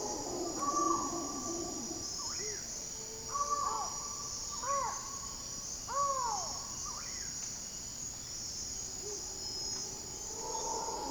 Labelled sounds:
Collared Forest Falcon (Micrastur semitorquatus)
- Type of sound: duet